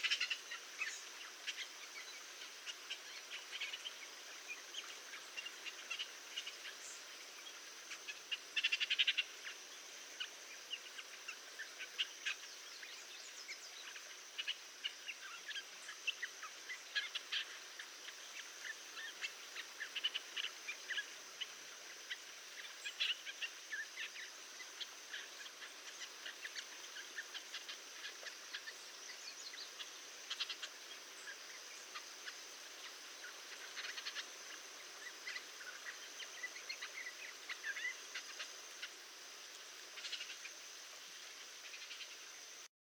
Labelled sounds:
Bullock's Oriole (Icterus bullockii)